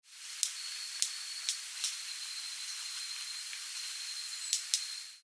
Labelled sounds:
Southern Antpipit (Corythopis delalandi)
- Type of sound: song
- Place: Acambuco, Tartagal, Salta, Argentina
- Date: 2005-03-24